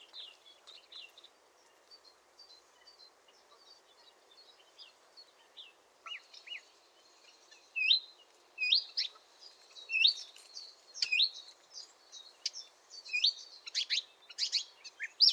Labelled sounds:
Marsh Warbler (Acrocephalus palustris)
- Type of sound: song